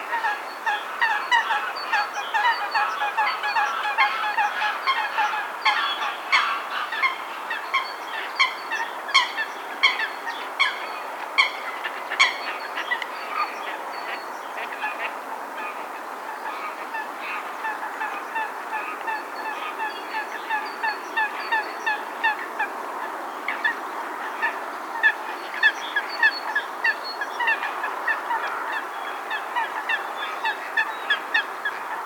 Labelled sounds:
Eurasian Coot (Fulica atra)
- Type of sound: call
- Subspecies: atra
- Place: Karower Teiche, Berlin, Germany
- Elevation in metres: 50
- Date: 2017-03-12 8:50
- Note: calls of a number of coots